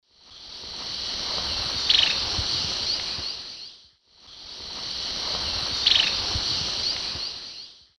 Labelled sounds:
Golden-winged Tody-Flycatcher (Poecilotriccus calopterus)
- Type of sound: call
- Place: Napo: km 35 Narupa-Loreto road, Ecuador
- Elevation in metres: 1050